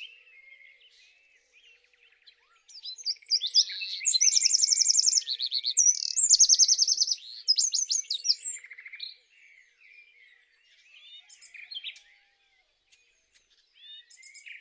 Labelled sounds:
Common Blackbird (Turdus merula)